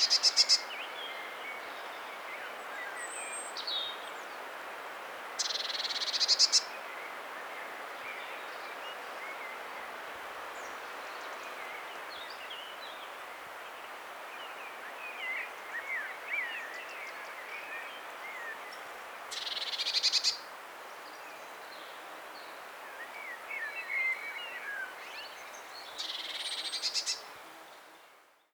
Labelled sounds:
Eurasian Blue Tit (Cyanistes caeruleus)
- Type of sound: alarm call